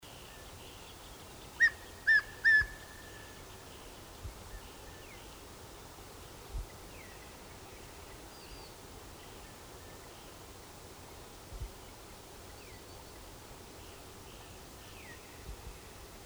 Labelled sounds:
Tawny Antpitta (Grallaria quitensis)
- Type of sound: song
- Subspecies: quitensis
- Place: Finca Indostan, sobre Vereda La Cascada, Anzoategui, Tolima, Colombia
- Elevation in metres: 3500
- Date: 1999-08-11 07:00